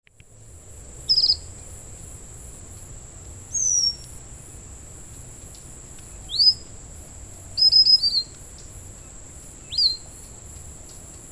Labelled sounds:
Red Avadavat (Amandava amandava)
- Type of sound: call, song
- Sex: male
- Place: Nam Kham Nature Reserve, Chiang Saen District, Chiang Rai, Thailand
- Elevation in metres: 360
- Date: 2015-10-07 16:58